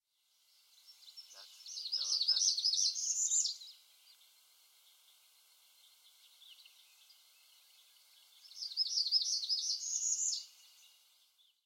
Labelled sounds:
Northern Parula (Setophaga americana)
- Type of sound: song
- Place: Brownsville, Haywood County, Tennessee, United States
- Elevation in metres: 100
- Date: 2015-05-02 02:30
- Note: Alternate Song. Recorded from approx 20ft away